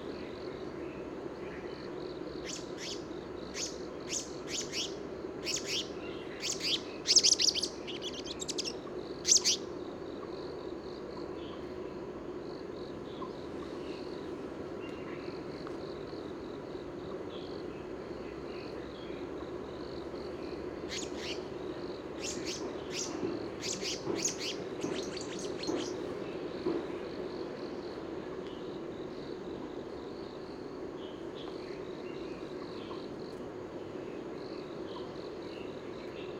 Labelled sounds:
Black-naped Monarch (Hypothymis azurea)
- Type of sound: call